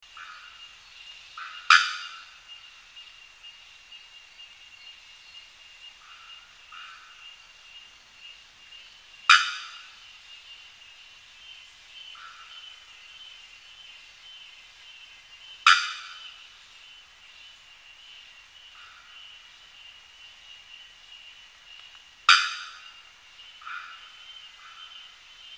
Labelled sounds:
Bearded Bellbird (Procnias averano)
- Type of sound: song
- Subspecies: carnobarba
- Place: Asa Wright Nature Center, Trinidad & Tobago
- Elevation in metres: 300
- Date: 2011-05-04
- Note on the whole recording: 3 to 4 males present